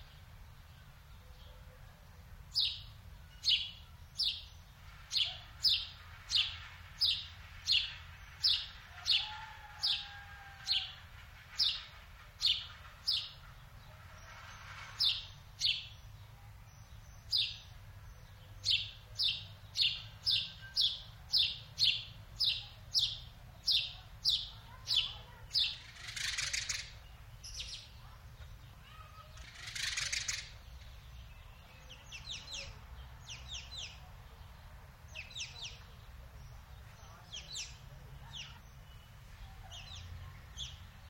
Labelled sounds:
House Sparrow (Passer domesticus)